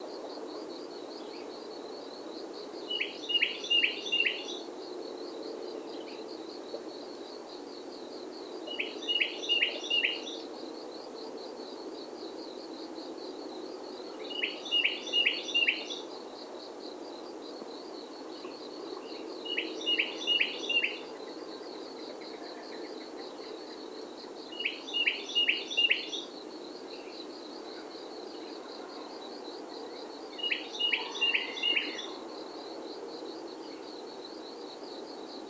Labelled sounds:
Carolina Wren (Thryothorus ludovicianus)
- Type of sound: call
- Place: Stinchcomb Park (near Oklahoma City), Oklahoma County, Oklahoma, United States
- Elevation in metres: 380
- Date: 2019-05-30 19:00
- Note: Not seen. hardwood forest of oak and sycamore trees, many swamps and marshes, and brush